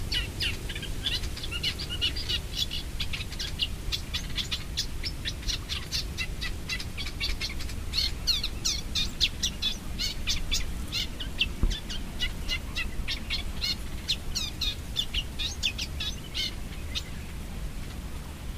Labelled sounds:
Eurasian Reed Warbler (Acrocephalus scirpaceus)
- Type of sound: song
- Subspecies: fuscus
- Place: Al Wathba Wetland Reserve, United Arab Emirates
- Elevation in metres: 20
- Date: 2014-06-10 18:30
- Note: Adults singing on territory in tall Phragmites bed along track